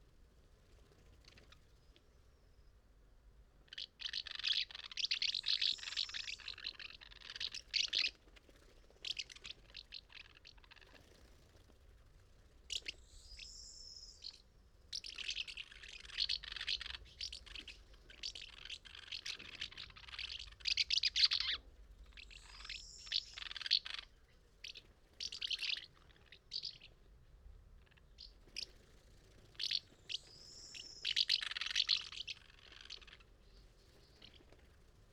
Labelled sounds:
Common House Martin (Delichon urbicum)